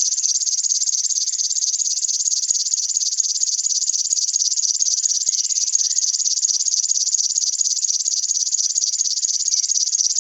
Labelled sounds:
River Warbler (Locustella fluviatilis)
- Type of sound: song